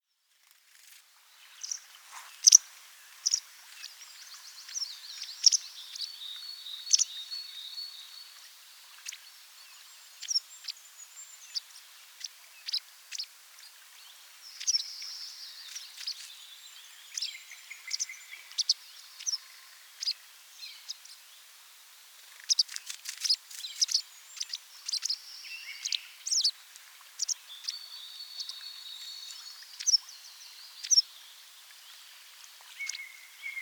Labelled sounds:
White Wagtail (Motacilla alba)
- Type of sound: call
- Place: Eidsbotn, Levanger, Nord-Trøndelag, Norway
- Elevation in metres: 0
- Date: 2015-05-13 07:30
- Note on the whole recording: Three birds feeding in a field